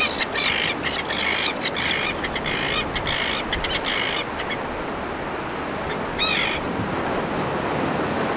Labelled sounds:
Antarctic Tern (Sterna vittata)
- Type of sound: call
- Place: Edinburgh of the Seven Seas, Tristan da Cunha, United Kingdom
- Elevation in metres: 10
- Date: 2016-04-08 17:00